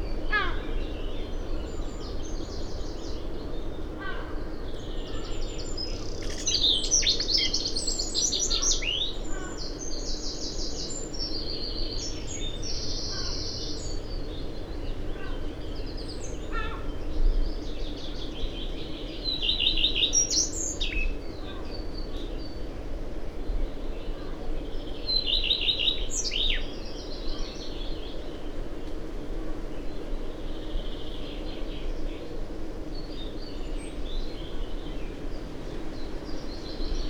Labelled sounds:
Common Redstart (Phoenicurus phoenicurus)
- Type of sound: song